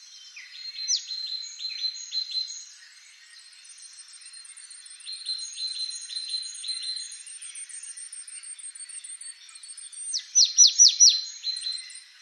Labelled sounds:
Marsh Tit (Poecile palustris)